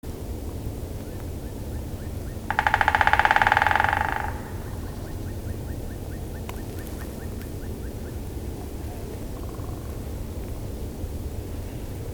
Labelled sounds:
White-backed Woodpecker (Dendrocopos leucotos)
- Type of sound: drumming
- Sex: male
- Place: Novocheboksarsk, gorod Novocheboksarsk, Chuvashia, Russian Federation
- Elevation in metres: 80
- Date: 2014-03-23 10:30